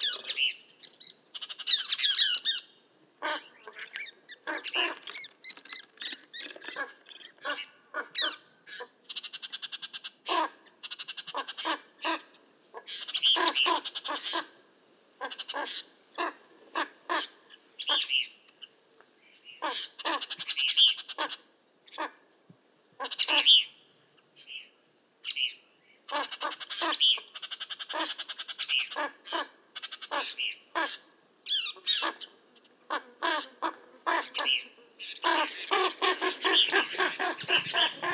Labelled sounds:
Cassin's Kingbird (Tyrannus vociferans)